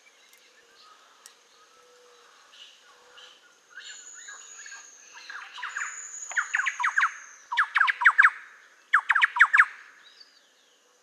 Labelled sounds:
Thrush-like Wren (Campylorhynchus turdinus)